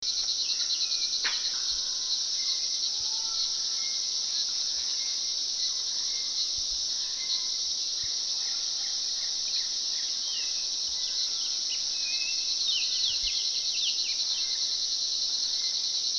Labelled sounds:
Nankeen Night Heron (Nycticorax caledonicus)
- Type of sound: call
- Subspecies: mandibularis
- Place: Isabel Island - c.250m w of Tiratonga village, Solomon Islands
- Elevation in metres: 550
- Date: 2015-09-22 18:22